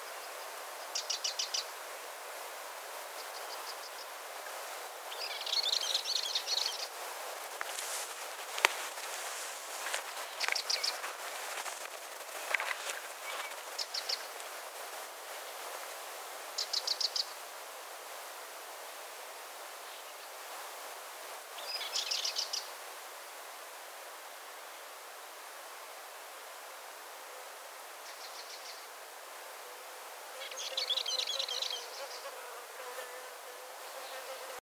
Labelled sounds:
Balearic Warbler (Curruca balearica)
- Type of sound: song